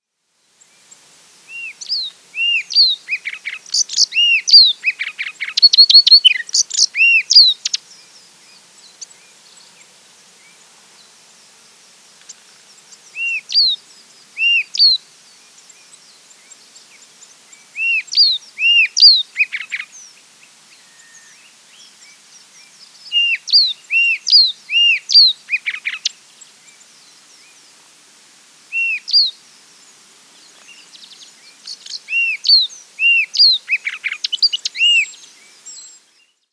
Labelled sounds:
Redthroat (Pyrrholaemus brunneus)
- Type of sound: song
- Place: Daggar Hills, Shire of Mount Magnet, Western Australia, Australia
- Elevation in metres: 360
- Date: 2017-08-03 08:00